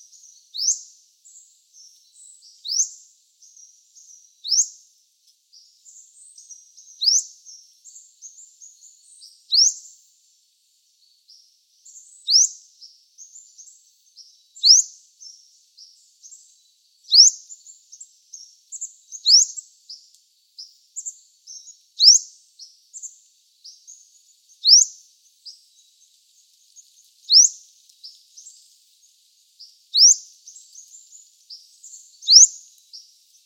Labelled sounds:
Purple-throated Sunbird (Leptocoma sperata)
- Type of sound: call